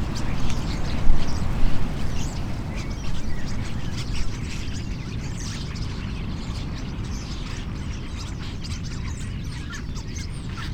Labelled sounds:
Common Starling (Sturnus vulgaris)